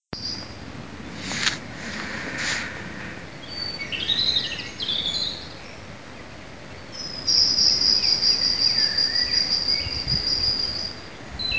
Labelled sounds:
European Robin (Erithacus rubecula)
- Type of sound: aberrant song
- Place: Bellefontaine, Val-d'Oise, Île-de-France, France
- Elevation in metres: 110
- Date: 2017-05-14 10:21
- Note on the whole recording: both robins are singing, one bird with normal song, and the other one is answering but with aberrant song